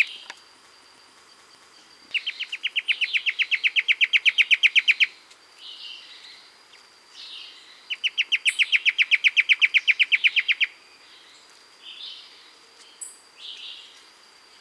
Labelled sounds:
Black-hooded Antwren (Formicivora erythronotos)